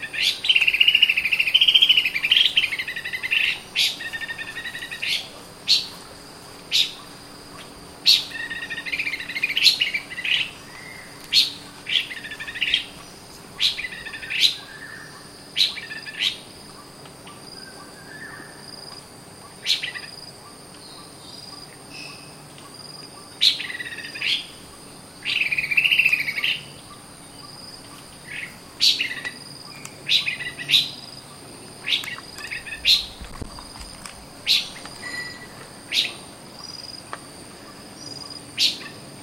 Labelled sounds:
Abbott's Babbler (Malacocincla abbotti)
- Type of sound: call